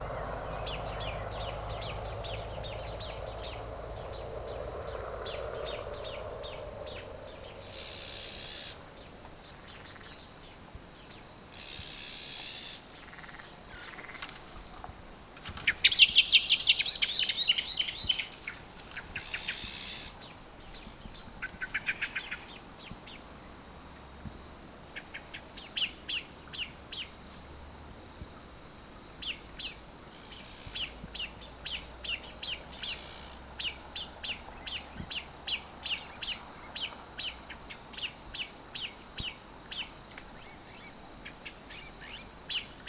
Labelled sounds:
Common Blackbird (Turdus merula)
- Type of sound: alarm call, call, flight call
- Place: Santiago (near Tavira), Tavira, Faro, Portugal
- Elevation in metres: 10
- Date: 2019-03-18 18:56